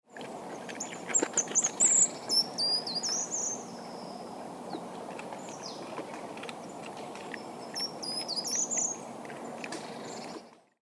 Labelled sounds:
Short-toed Treecreeper (Certhia brachydactyla)
- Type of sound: call, song
- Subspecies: brachydactyla
- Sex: male
- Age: adult
- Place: Gmina Leszno (near Leszno), Powiat warszawski zachodni, mazowieckie, Poland
- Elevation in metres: 90
- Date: 2021-02-23 14:00